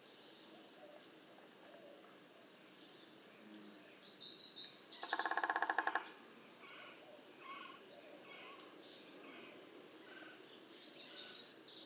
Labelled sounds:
Gila Woodpecker (Melanerpes uropygialis)